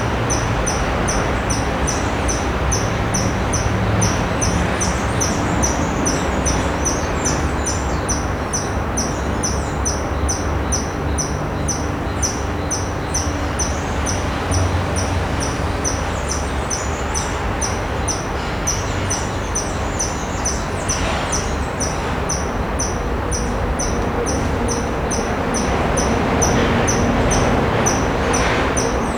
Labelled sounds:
Painted Tody-Flycatcher (Todirostrum pictum)
- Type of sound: song